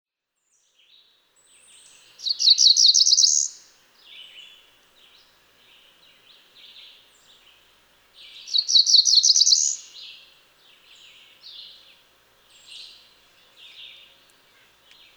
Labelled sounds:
Cerulean Warbler (Setophaga cerulea)
- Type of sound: song
- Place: Timber Crest Rd, Nashville, Brown County, Indiana, United States
- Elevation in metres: 240
- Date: 2020-07-03 14:08